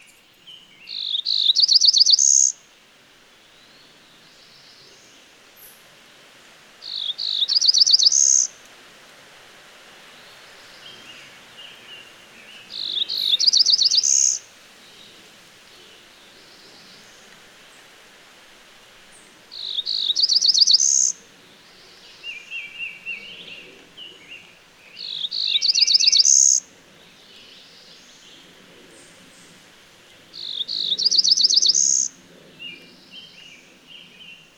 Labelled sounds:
Cerulean Warbler (Setophaga cerulea)
- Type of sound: song